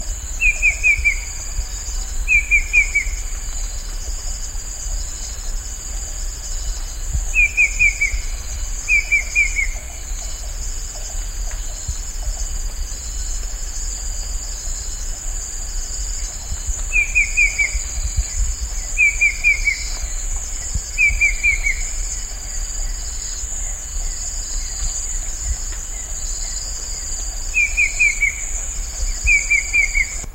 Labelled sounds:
Banded Bay Cuckoo (Cacomantis sonneratii)
- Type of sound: song
- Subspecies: musicus
- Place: Rawa Danau, Padarincang, Serang, Banten, Indonesia
- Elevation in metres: 90
- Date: 1988-09-23 16:56